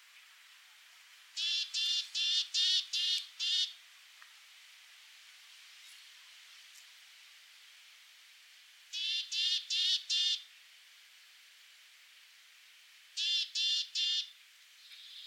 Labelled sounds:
Willow Tit (Poecile montanus)
- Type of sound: alarm call